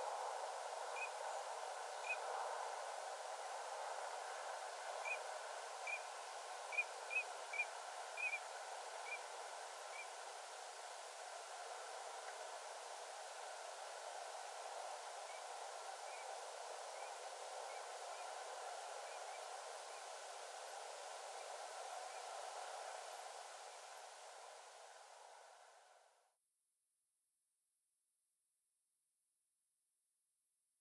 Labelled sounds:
Eurasian Teal (Anas crecca)
- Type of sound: nocturnal flight call